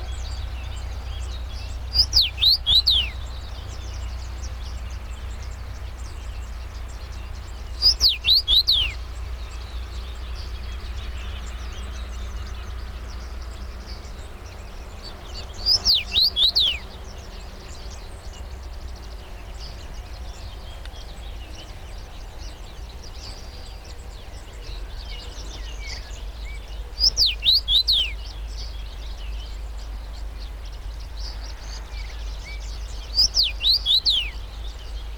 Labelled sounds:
Common Rosefinch (Carpodacus erythrinus)
- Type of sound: song